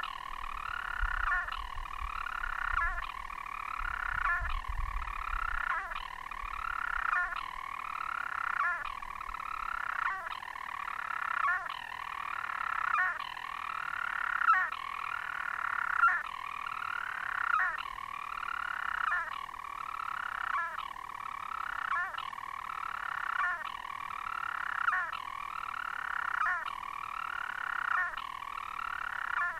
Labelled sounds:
European Storm Petrel (Hydrobates pelagicus)
- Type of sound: song